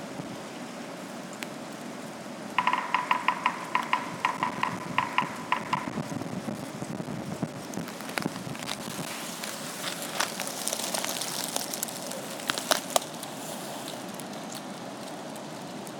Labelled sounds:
Yellow-bellied Sapsucker (Sphyrapicus varius)
- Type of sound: drumming